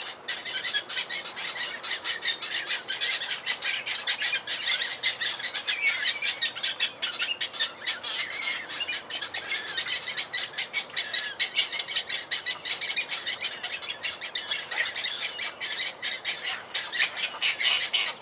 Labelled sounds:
Western Cattle Egret (Bubulcus ibis)
- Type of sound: begging call